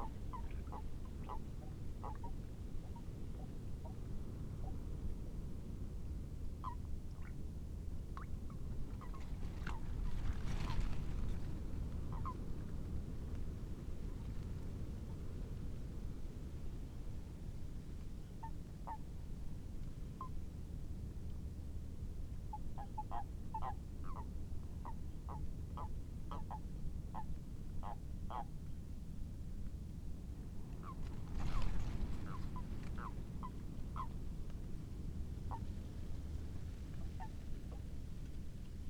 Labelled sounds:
Common Toad (Bufo bufo)
- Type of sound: advertisement call